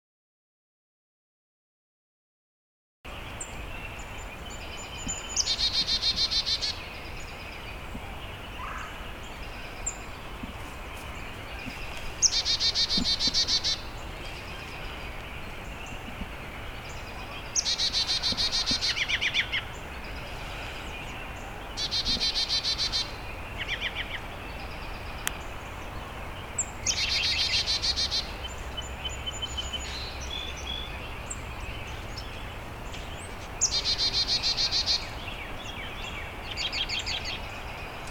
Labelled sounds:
Carolina Chickadee (Poecile carolinensis)
- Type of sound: call, song
- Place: Hildacy Farm Preserve, United States
- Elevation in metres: 50
- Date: 2017-03-25 07:00
- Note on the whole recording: Bird calling & singing perhaps 5' off the ground at 0700 along the creekside. It was very persistent & gave 2 types of call & song in succession